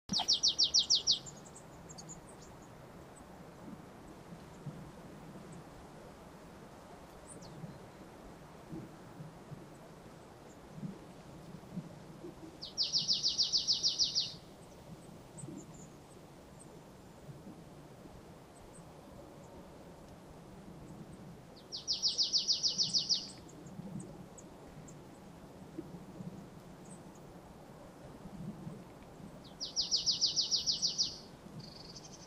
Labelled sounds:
Marsh Tit (Poecile palustris)
- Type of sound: song
- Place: Dahme-Spreewald (near Heidesee), Brandenburg, Germany
- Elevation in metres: 50
- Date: 2016-02-10 08:30